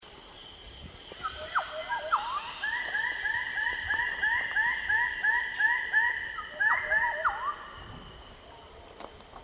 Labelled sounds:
Greater Bird-of-paradise (Paradisaea apoda)
- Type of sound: song
- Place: Boys Town Road, Kiunga, Western Province, Papua New Guinea
- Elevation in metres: 60
- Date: 1996-08-03
- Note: Reference: NG1: 55:10-